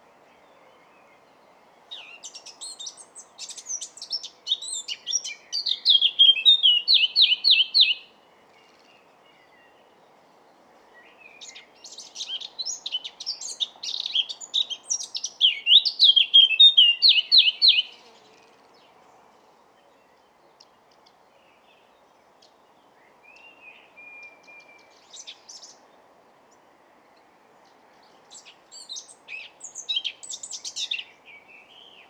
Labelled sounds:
Eurasian Blackcap (Sylvia atricapilla)
- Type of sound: song